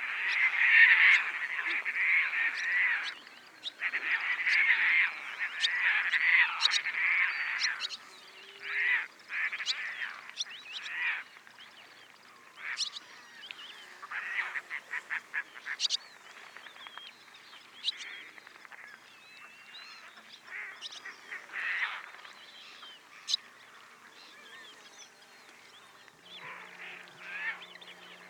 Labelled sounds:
Caspian Tern (Hydroprogne caspia)
- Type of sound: call